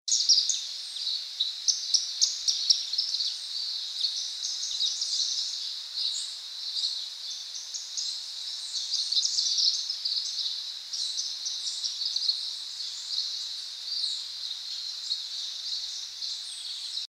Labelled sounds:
Sick's Swift (Chaetura meridionalis)
- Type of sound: song
- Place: Centro, Pomerode, Santa Catarina, Brazil
- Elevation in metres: 50
- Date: 2009-09-26